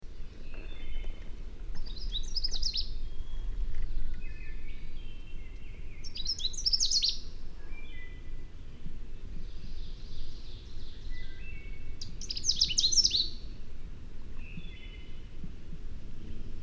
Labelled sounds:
Canada Warbler (Cardellina canadensis)
- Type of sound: song
- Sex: male
- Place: New York: Arnot Forest--Irish Hill, 2.6 km E Cayuta, United States
- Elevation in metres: 600
- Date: 2018-06-12 07:30